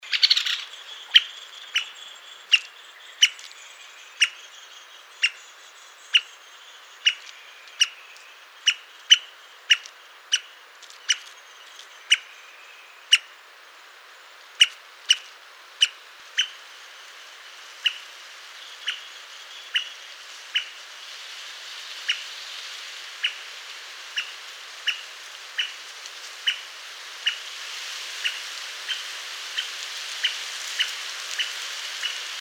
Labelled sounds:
American Three-toed Woodpecker (Picoides dorsalis)
- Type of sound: call
- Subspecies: fasciatus
- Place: Luyben Mainline Access Road, Liard Highway, British Columbia, Canada
- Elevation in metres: 500
- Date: 2014-06-15 17:08
- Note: 3rd recording of this (these) bird(s)